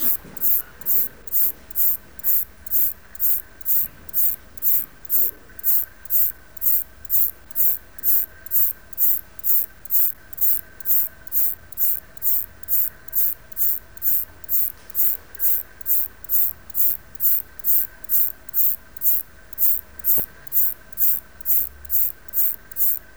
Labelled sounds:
Two-toothed Bush-cricket (Thyreonotus bidens)
- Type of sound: calling song
- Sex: male
- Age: adult
- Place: Jaen, Torre del Vinagre, Guadalquivir, N Cazorla, Spain
- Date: 1980-09-21
- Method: studio recording
- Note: Filename: thbi8002_125.wav; light: position-detection lamp; tape no.: R80-6